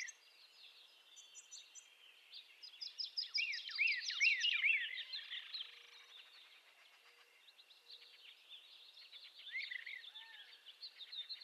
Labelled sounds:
Pyrrhuloxia (Cardinalis sinuatus)
- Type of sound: song